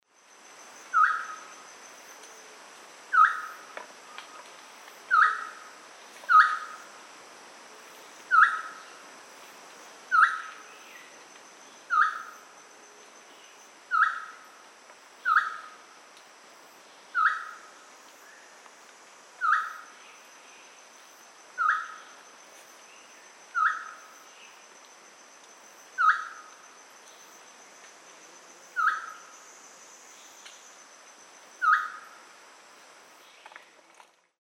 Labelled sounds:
New Guinea Friarbird (Philemon novaeguineae)
- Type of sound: call, calls
- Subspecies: jobiensis
- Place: Binai River, West Sepik Province, Papua New Guinea
- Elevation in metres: 450
- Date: 2010-02-21 11:50